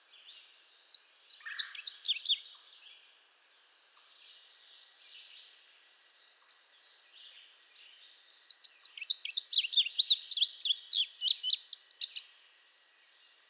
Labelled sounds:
Indigo Bunting (Passerina cyanea)
- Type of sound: song, subsong
- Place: Greer Crossing Campground, Mark Twain NF, Missouri, United States
- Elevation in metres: 180
- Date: 2023-05-10 09:16